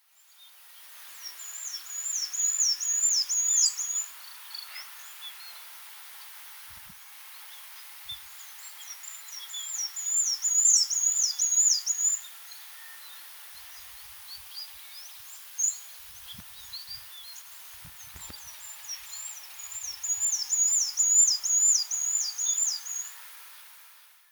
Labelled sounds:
Indochinese Bush Lark (Mirafra erythrocephala)
- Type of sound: song
- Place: Nong Pen (track north), Vientiane Prefecture, Laos
- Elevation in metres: 180
- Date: 2024-02-20 08:15